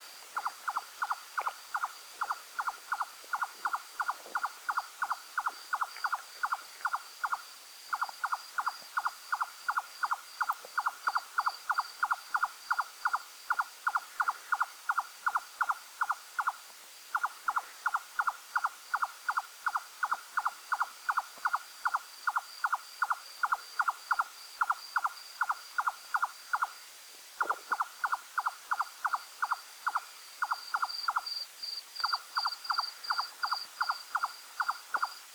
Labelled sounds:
Red-necked Nightjar (Caprimulgus ruficollis)
- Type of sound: song
- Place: Peñaflor, Zaragoza, Aragón, Spain
- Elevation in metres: 360
- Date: 2015-05-06 21:30